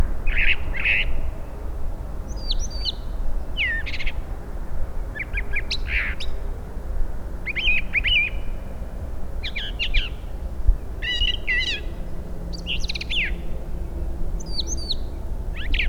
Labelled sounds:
Brown Thrasher (Toxostoma rufum)
- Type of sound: song
- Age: adult
- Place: Ensign Township (near Rapid River), Delta County, Michigan, United States
- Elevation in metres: 190
- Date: 2021-05-13 10:00
- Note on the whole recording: Recording was trimmed at end and converted from WAVE file to MP3. Bird sitting atop highest branch while singing. Beautiful large bird with golden eyes, rufous otherwise on dorsum, with striped belly and breast. Females and males look identical, so sex is uncertain. Warmer temperature than usual, sunny, and calm wind probably encouraged its singing